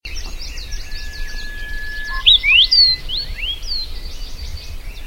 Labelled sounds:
Brown-flanked Bush Warbler (Horornis fortipes)
- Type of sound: song
- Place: Hunan province Hu Ping Shan, China
- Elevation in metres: 1800
- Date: 2010-05-25